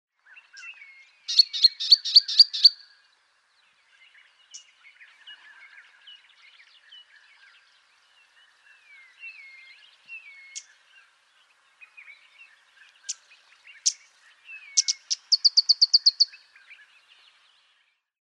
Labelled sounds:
White-bellied Sunbird (Cinnyris talatala)
- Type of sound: call
- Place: Ladysmith area, Kwazulu-Natal, South Africa
- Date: 2014-10-27 08:00